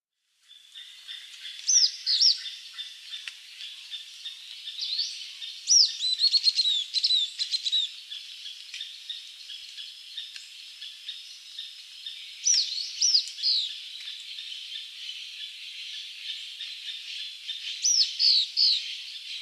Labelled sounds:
Grey Elaenia (Myiopagis caniceps)
- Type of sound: song
- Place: Pantiacolla Lodge, Madre de Dios, Peru
- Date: 2009-07-27 06:30
- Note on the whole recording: ID certainty 100%. (Archiv. tape 545 side A track 24 seq. A)